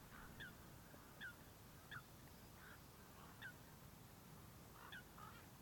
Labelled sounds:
Eurasian Coot (Fulica atra)
- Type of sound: call
- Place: Versailleux, Ain, Auvergne-Rhône-Alpes, France
- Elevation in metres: 280
- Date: 2021-03-06 10:00